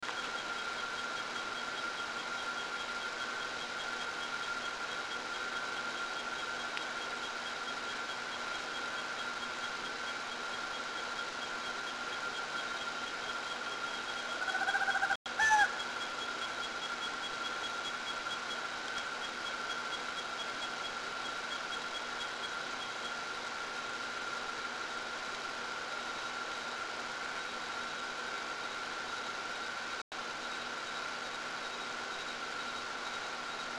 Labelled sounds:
Tropical Screech Owl (Megascops choliba)
- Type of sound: song
- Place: Volcan Village, Chiriqui Province, Panama
- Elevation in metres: 1400
- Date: 2012-11-16